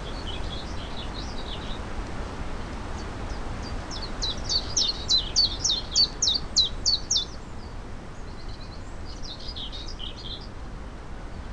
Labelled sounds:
Common Chiffchaff (Phylloscopus collybita)